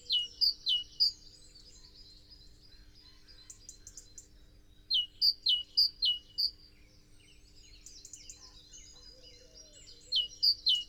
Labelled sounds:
Great Tit (Parus major)